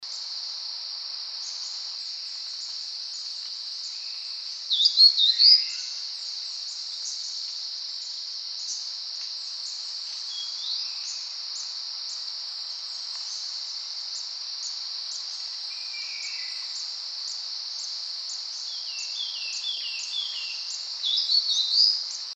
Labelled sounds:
Citrine Canary-flycatcher (Culicicapa helianthea)
- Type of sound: song
- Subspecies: panayensis
- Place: Nug-As Forest, Alcoy, Cebu, Central Visayas, Philippines
- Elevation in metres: 750
- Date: 2020-03-03 07:15